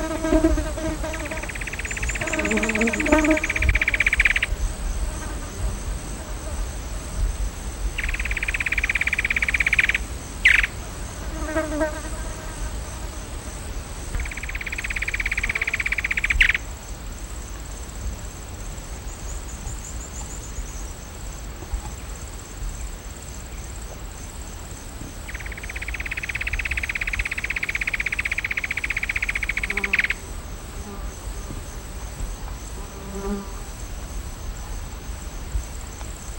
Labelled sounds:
Rusty-backed Antwren (Formicivora rufa)
- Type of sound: song